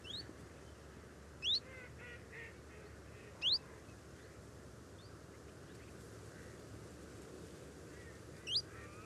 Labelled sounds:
Common Chiffchaff (Phylloscopus collybita)
- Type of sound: call
- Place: Arrondissement de Rochefort (near Moëze), Charente-Maritime, Nouvelle-Aquitaine, France
- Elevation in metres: 0
- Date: 2020-10-24